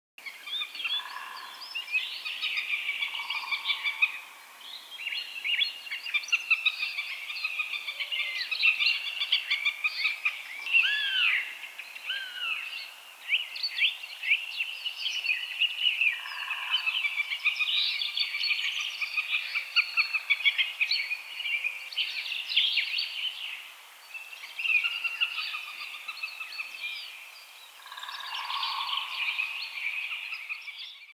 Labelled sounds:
Northern Goshawk (Accipiter gentilis)
- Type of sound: call
- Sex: female, male
- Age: adult
- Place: Hagenheimer Wald Süd, Hofstetten (near Landsberg), Upper Bavaria, Bavaria, Germany
- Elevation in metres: 700
- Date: 2021-03-23 09:12
- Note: temperature above 0°C, birds in the forest are very active. The Accipiters probably a pair, very excited. Series of male calls. In 00:11 and 00:12 two female bird calls